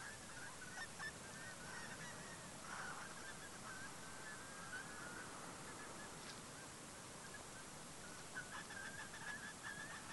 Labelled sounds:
Eurasian Whimbrel (Numenius phaeopus)
- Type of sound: chatter